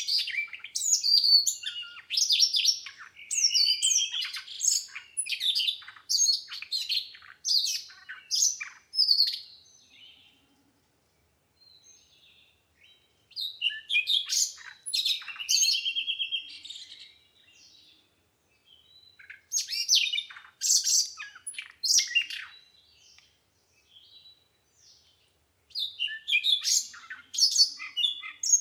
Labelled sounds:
Siberian Rubythroat (Calliope calliope)
- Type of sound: song